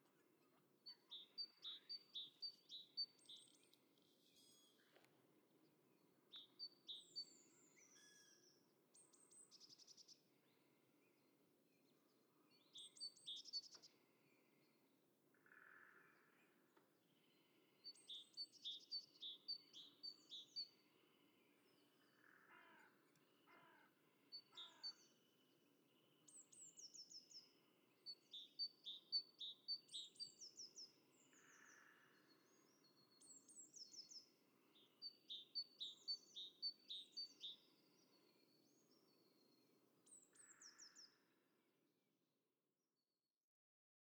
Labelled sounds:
Great Tit (Parus major)
- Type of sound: song
- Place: Helgøya, Ringsaker, Hedmark, Norway
- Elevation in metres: 280
- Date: 2024-03-06 09:15